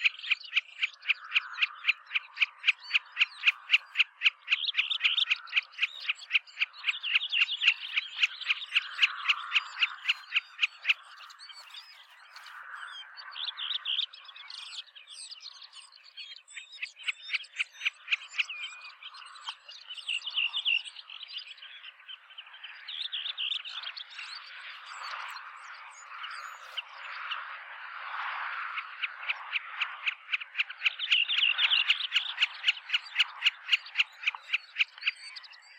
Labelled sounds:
Common Snipe (Gallinago gallinago)
- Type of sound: song